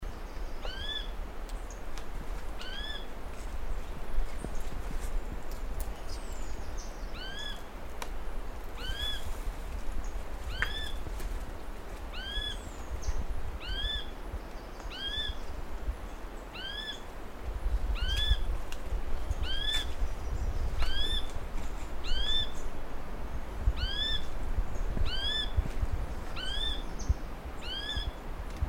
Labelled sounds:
Rufous Spinetail (Synallaxis unirufa)
- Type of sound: song
- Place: Reserva Natural Mesenia - Paramillo, Colombia
- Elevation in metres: 2300
- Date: 2012-02-12 07:44